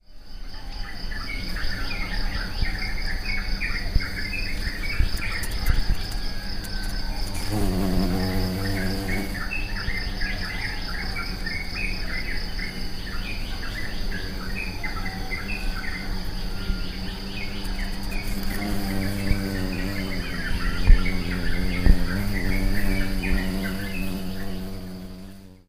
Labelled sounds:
Yellow-vented Bulbul (Pycnonotus goiavier)
- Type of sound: song
- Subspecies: analis
- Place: Manggis, Kabupaten Karangasem, Bali, Indonesia
- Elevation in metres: 190
- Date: 2016-04-16 06:30